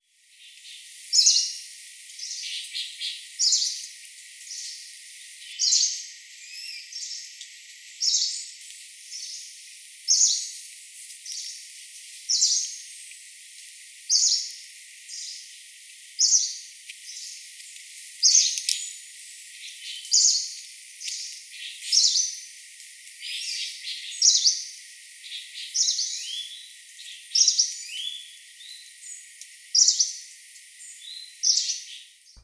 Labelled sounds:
Green Warbler (Phylloscopus nitidus)
- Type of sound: call
- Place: Malabar Wildlife Sanctuary, Kozhikode, Kerala, India
- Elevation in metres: 900
- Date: 2017-11-05 10:30